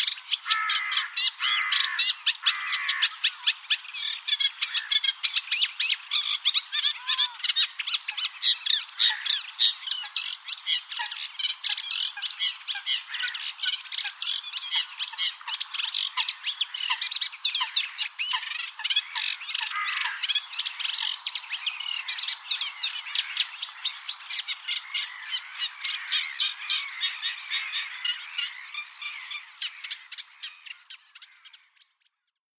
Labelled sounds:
Eurasian Reed Warbler (Acrocephalus scirpaceus)
- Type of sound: song